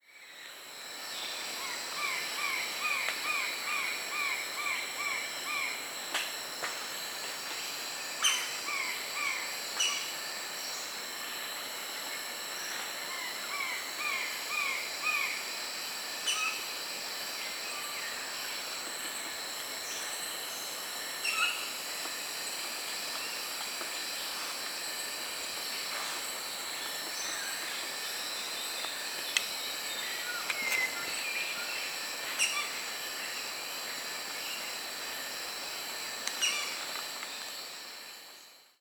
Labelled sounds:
Checker-throated Woodpecker (Chrysophlegma mentale)
- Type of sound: call
- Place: Kubah National Park, Frog Pond area, Sarawak, Malaysia
- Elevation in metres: 300
- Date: 2018-06-26 16:03